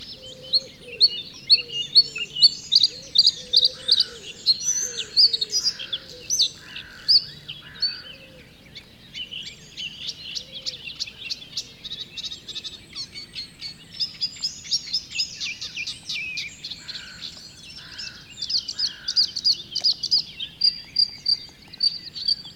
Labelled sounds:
Bluethroat (Luscinia svecica)
- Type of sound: song
- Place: Dahme-Spreewald (near Heidesee), Brandenburg, Germany
- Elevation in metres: 40
- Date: 2019-06-03 05:46
- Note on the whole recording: another individual than XC480787